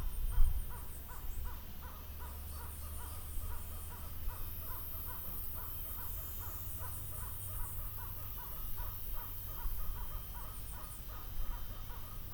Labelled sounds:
Slaty-tailed Trogon (Trogon massena)
- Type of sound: song